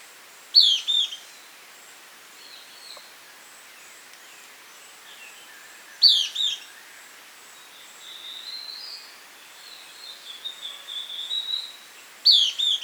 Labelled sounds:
Grey-breasted Flycatcher (Lathrotriccus griseipectus)
- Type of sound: song